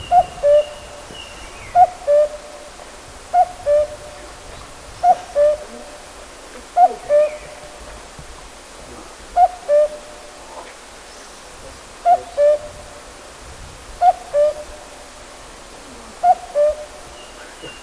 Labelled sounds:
Common Cuckoo (Cuculus canorus)
- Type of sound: song